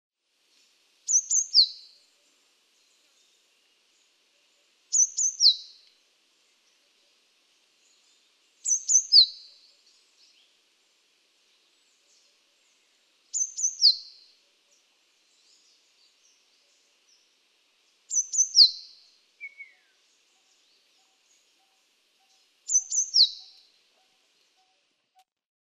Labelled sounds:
Cinereous Tit (Parus cinereus)
- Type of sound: song
- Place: Chinnar Wildlife Sanctuary--Chinnar, Tiruppur County, Tamil Nadu, India
- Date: 2017-04-16 9:30